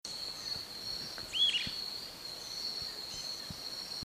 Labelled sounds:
Scaled Woodcreeper (Lepidocolaptes squamatus)
- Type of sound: song
- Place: Juiz de Fora, Minas Gerais, Brazil
- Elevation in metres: 700
- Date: 2013-12-27 07:30